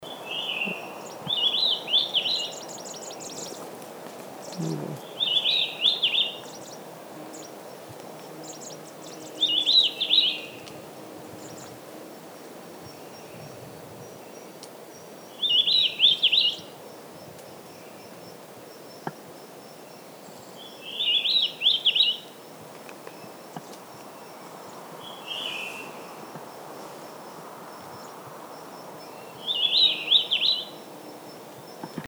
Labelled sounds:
White-browed Bush Robin (Tarsiger indicus)
- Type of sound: song
- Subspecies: formosanus
- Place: Dasyeushan Forest Reserve (upper section), Taiwan
- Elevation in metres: 2800
- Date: 2014-05-29 14:48
- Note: Sometimes split as Taiwan Bush Robin. Sound ID kindly confirmed by Ko Jerome. Singing from dense bamboo, probably a male